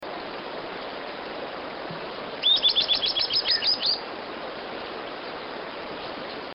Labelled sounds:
Southern Beardless Tyrannulet (Camptostoma obsoletum)
- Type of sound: song
- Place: Fazenda Cerro Azul, Rio Negrinho, Santa Catarina, Brazil
- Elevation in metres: 960